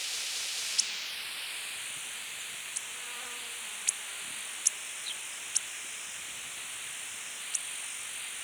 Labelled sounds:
White-tailed Goldenthroat (Polytmus guainumbi)
- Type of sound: call
- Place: Rio dos Frades, Trancoso, Bahia, Brazil
- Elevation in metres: 5
- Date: 1997-09-20 10:15